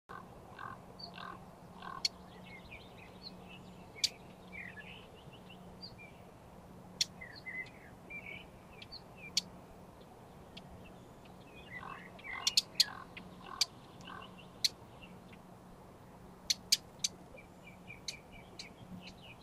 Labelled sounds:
Northern Wheatear (Oenanthe oenanthe)
- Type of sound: alarm call, call
- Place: Dahme-Spreewald (near Königs Wusterhausen), Brandenburg, Germany
- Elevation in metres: 50
- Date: 2018-06-18 05:34